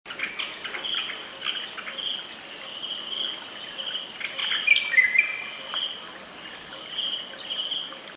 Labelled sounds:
Olive-winged Bulbul (Pycnonotus plumosus)
- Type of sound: call
- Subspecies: hutzi
- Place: Siberut Utara, Kabupaten Kepulauan Mentawai, Sumatera Barat, Indonesia
- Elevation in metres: 20
- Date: 2018-07-02 18:30